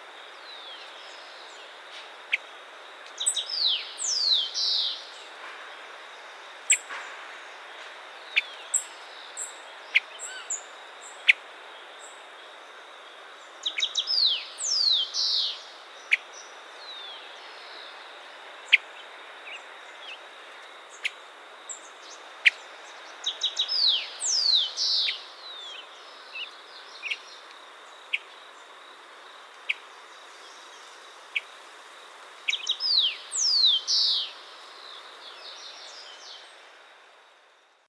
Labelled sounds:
Tooth-billed Tanager (Piranga lutea)
- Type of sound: call